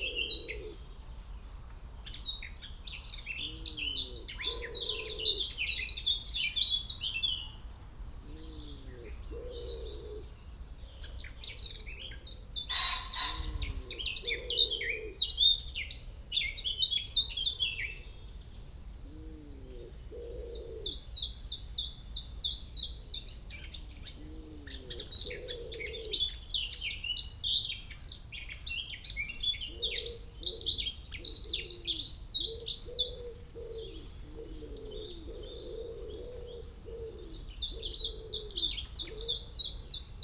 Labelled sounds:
Common Chiffchaff (Phylloscopus collybita)
- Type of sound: song